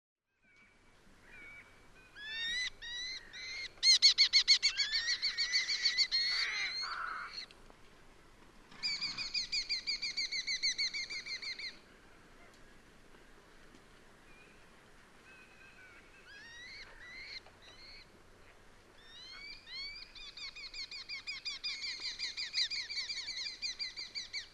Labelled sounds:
Red-footed Falcon (Falco vespertinus)
- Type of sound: call
- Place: Korghalzyn, Kazakhstan
- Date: 2023-05-28 15:00